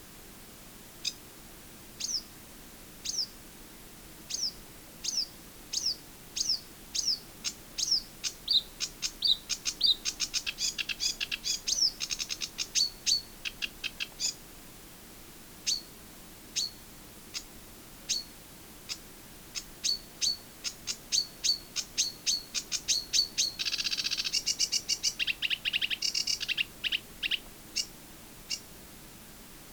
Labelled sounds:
Sedge Warbler (Acrocephalus schoenobaenus)
- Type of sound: song